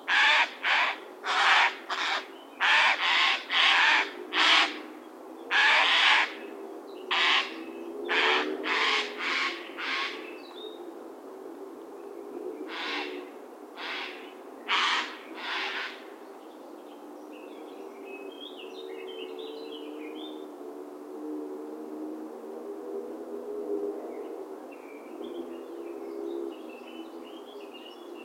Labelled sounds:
Eurasian Jay (Garrulus glandarius)
- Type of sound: call